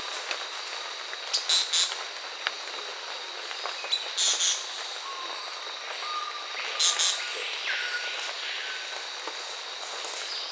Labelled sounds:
Round-tailed Manakin (Ceratopipra chloromeros)
- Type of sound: song
- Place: Serranía Sadiri, Madidi NP, La Paz, Bolivia
- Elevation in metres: 900
- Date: 2017-11-07 07:30
- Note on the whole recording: Lekking. Not sure if I saw this individual. Low-pass filtered at 400 Hz